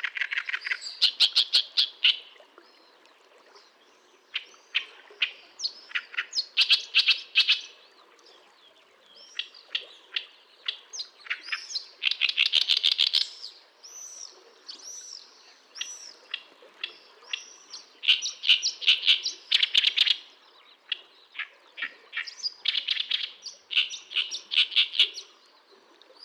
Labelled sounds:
Oriental Reed Warbler (Acrocephalus orientalis)
- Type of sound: song